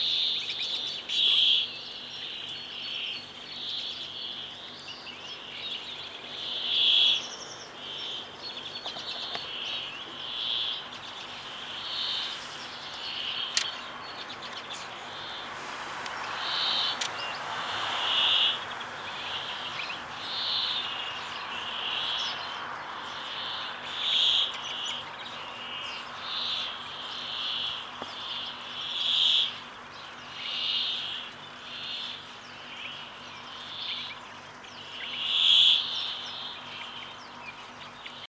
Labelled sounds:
Brambling (Fringilla montifringilla)
- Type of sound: song
- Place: Neljän Tuulen Tupa vt 4 (near Inari), Northern Lapland, Lapland, Finland
- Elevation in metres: 170
- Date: 2020-05-14 16:30